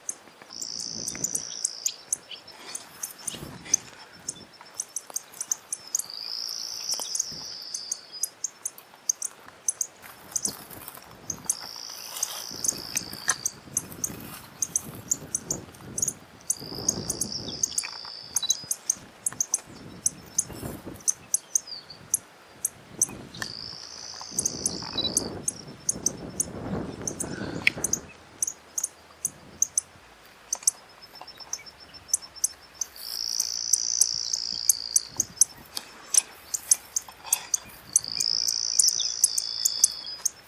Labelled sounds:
Bay-capped Wren-Spinetail (Spartonoica maluroides)
- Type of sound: call, song
- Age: adult
- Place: Mostardas, Rio Grande do Sul, Brazil
- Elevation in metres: 10
- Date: 2021-11-10 7:09